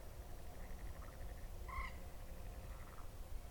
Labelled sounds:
Common Moorhen (Gallinula chloropus)
- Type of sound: call
- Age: adult
- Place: Arrondissement d'Abbeville (near Forest-Montiers), Somme, Hauts-de-France, France
- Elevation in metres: 0
- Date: 2021-06-22 23:05